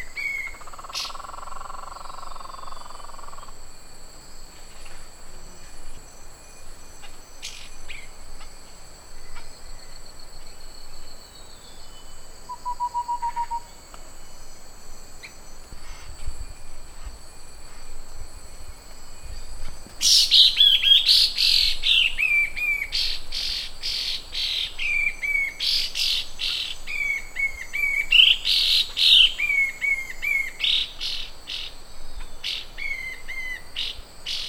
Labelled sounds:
Ferruginous Babbler (Pellorneum bicolor)
- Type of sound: call